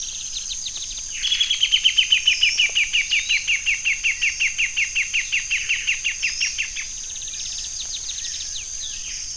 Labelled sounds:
Caribbean Hornero (Furnarius longirostris)
- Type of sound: song
- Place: Canoabo area, Carabobo 200 -, Venezuela
- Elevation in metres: 300
- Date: 2002-08-10 08:00